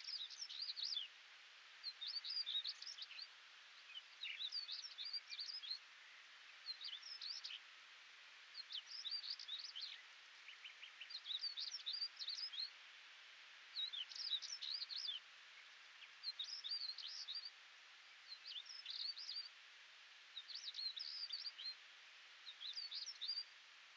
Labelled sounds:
European Stonechat (Saxicola rubicola)
- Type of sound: song